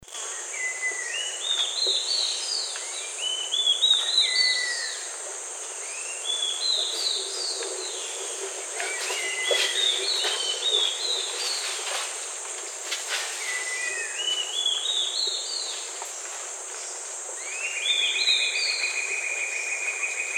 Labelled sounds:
Olivaceous Woodcreeper (Sittasomus griseicapillus)
- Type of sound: call
- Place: Iranduba, AM, Brazil
- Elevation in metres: 20
- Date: 2012-06-07 10:00